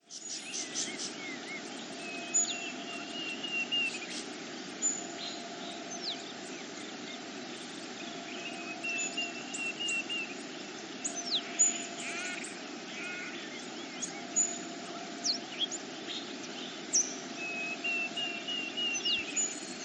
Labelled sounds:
Diederik Cuckoo (Chrysococcyx caprius)
- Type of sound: song
- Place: Lake Nzilu south shore approach, Congo (Democratic Republic)
- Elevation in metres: 1300
- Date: 2018-02-17 09:00
- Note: Miombo scrub habitat